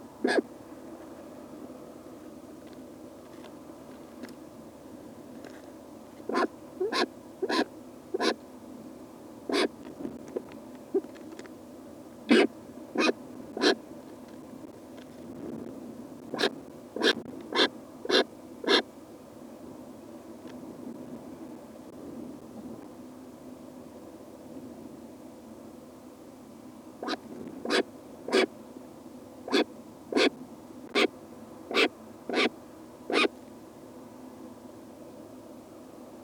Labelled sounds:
Snow Petrel (Pagodroma nivea)
- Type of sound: call